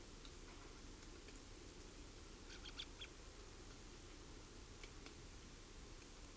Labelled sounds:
Ring Ouzel (Turdus torquatus)
- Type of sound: nocturnal flight call
- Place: Guerfand, Saône-et-Loire, Bourgogne-Franche-Comté, France
- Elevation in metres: 200
- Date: 2021-10-28 03:10